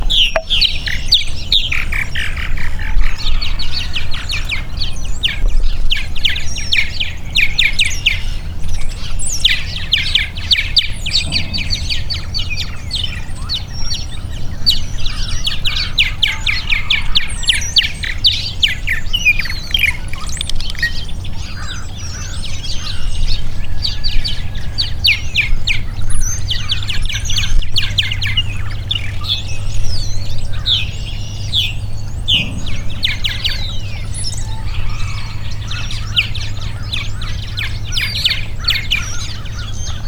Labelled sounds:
Purple Martin (Progne subis)
- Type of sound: call, song
- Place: 1 (near Shreveport), Caddo Parish, Louisiana, United States
- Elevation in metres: 60
- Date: 2015-03-20 08:44